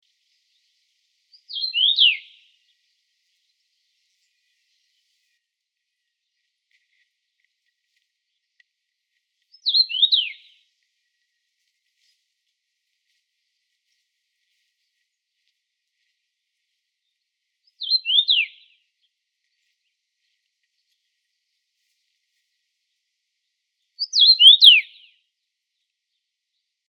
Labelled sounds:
Common Rosefinch (Carpodacus erythrinus)
- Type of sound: song
- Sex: male
- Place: Kolka, Kolkas pagasts, Dundaga Municipality, Latvia
- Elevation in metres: 0
- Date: 2023-05-27 17:15